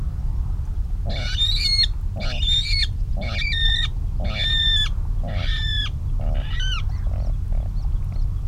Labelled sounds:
Water Rail (Rallus aquaticus)
- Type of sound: call
- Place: Arrondissement de Narbonne (near Gruissan), Aude, Occitanie, France
- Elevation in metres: 0
- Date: 2021-07-20 05:00